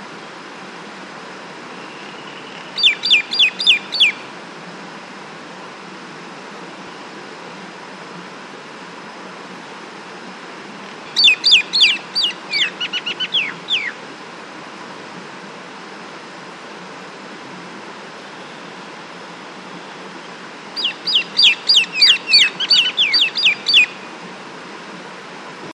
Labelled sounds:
Common Myna (Acridotheres tristis)
- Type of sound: song